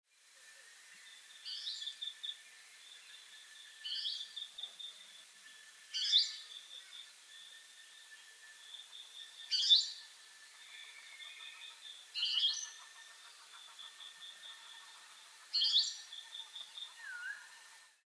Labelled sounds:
African Shrike-flycatcher (Megabyas flammulatus)
- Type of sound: call
- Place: Kanyanchu, Kibale Forest, Uganda
- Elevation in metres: 1400
- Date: 2015-03-05 07:06